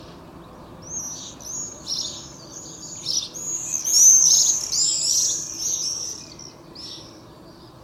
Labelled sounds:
Common Swift (Apus apus)
- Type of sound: flight call
- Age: adult
- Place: Coudray, Mayenne, Pays de la Loire, France
- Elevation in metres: 70
- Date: 2021-06-03 06:00